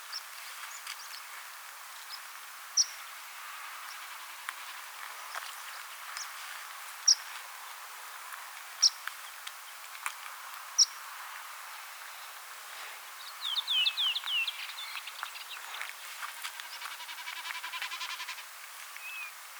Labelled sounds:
Meadow Pipit (Anthus pratensis)